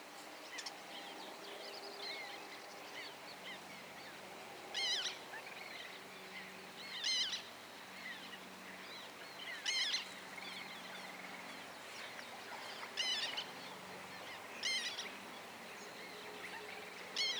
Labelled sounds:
Black Tern (Chlidonias niger)